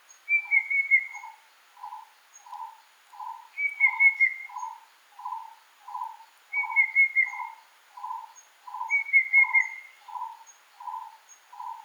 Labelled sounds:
Banded Bay Cuckoo (Cacomantis sonneratii)
- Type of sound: song